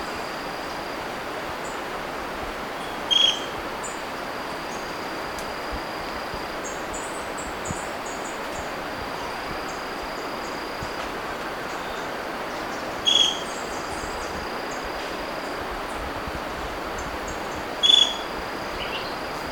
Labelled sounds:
Scale-crested Pygmy Tyrant (Lophotriccus pileatus)
- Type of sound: call